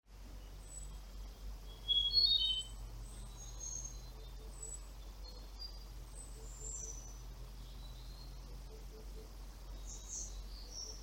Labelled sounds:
White-tailed Robin (Myiomela leucura)
- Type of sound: call
- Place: Rabdentse, West Sikkim, Sikkim, India
- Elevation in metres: 2000
- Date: 2018-06-03 07:25